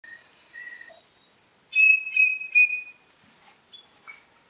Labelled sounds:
Ochre-backed Woodpecker (Celeus ochraceus)
- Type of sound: song
- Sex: female
- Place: Santa Rita do Novo Destino, Goiás, Chácara Jayrson, Brazil
- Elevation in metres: 500
- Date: 2017-12-27 08:47